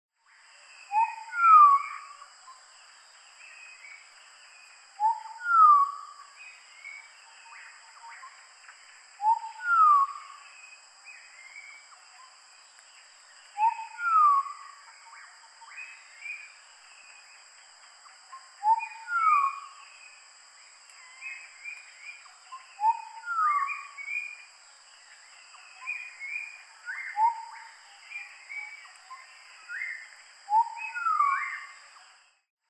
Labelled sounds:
Black-fronted Bushshrike (Chlorophoneus nigrifrons)
- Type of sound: song
- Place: Mavunda forest north of Nyundu, North-western province, Zambia
- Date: 2019-09-24 07:30